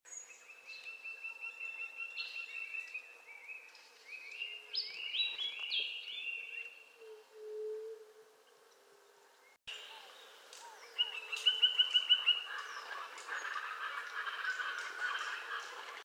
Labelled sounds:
Lineated Woodpecker (Dryocopus lineatus)
- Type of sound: call
- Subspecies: scapularis
- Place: Pichilingue Road, Sinaloa, Mexico
- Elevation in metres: 200
- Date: 2019-04-18 08:38
- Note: interval shortened at 0:10 and another song added; not seen